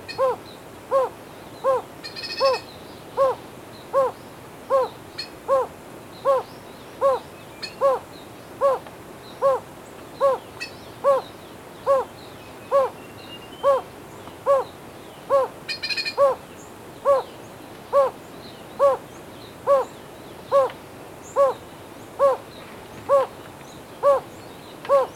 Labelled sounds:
Jocotoco Antpitta (Grallaria ridgelyi)